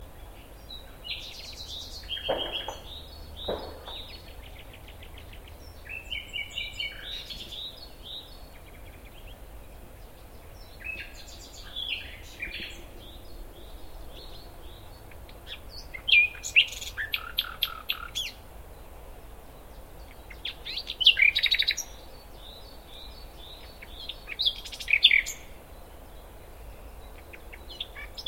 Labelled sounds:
Common Nightingale (Luscinia megarhynchos)
- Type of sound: song
- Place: Oostduinen, Meijendel, Den Haag, Netherlands
- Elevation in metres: 0
- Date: 2011-04-25 14:15